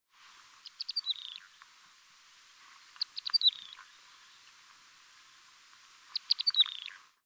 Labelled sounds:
Karoo Lark (Calendulauda albescens)
- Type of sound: song
- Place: Eierkop area, R355, Western Cape, South Africa
- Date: 2017-09-18 08:30